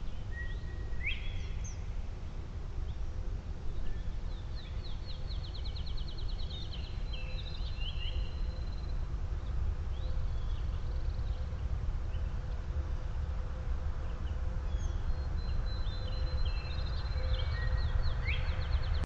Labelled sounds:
Orchard Oriole (Icterus spurius)
- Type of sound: song